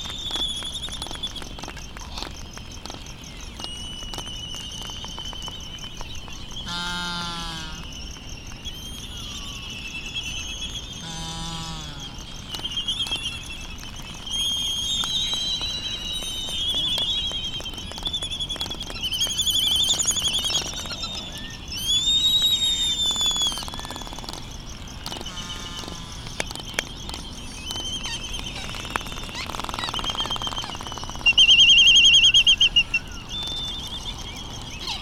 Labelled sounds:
Laysan Albatross (Phoebastria immutabilis)